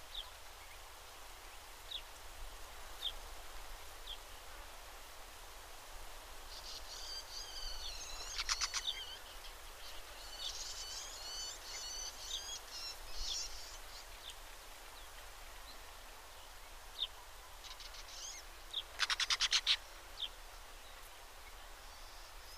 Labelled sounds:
Woodchat Shrike (Lanius senator)
- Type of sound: begging call